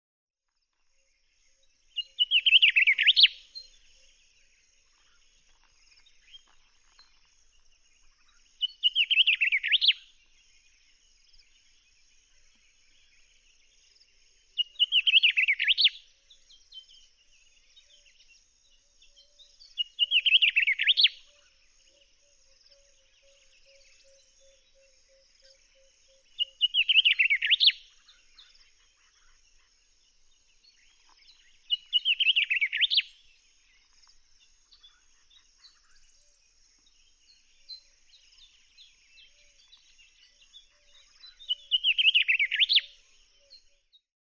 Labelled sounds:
Whistling Cisticola (Cisticola lateralis)